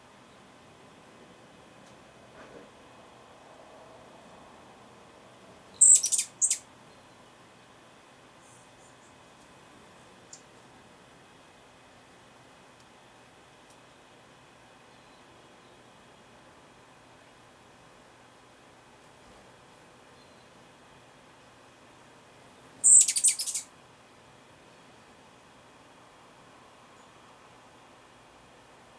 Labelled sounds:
Rufous Hummingbird (Selasphorus rufus)
- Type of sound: flight call
- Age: adult
- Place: Home, Bishop, Inyo County, California, United States
- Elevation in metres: 1300
- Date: 2021-08-15 14:30
- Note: Audio-Technica ATR 6550 Tascam DR-05 Audacity